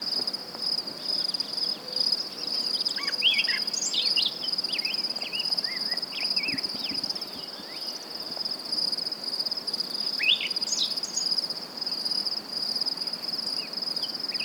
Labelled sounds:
Grey Catbird (Dumetella carolinensis)
- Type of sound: song
- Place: Sinlaheken Wildlife area, Okanogan County, Washington, United States
- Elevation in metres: 460
- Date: 2017-06-18 07:30
- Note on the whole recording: Partial song phrases, bird was not seen